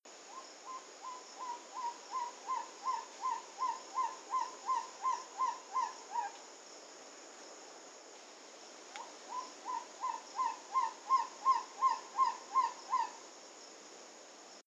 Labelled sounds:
Black-tailed Trogon (Trogon melanurus)
- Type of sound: song
- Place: Achiote Road, Colón, Panama
- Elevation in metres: 110
- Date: 2014-01-20 08:00
- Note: vocalising in mangroves